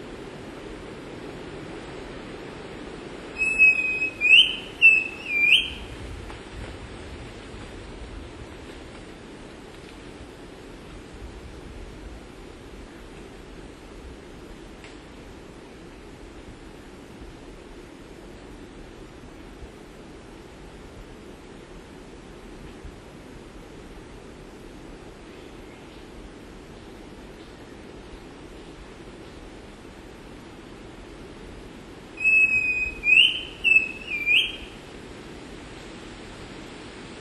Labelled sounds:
Brown-winged Schiffornis (Schiffornis turdina)
- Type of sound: song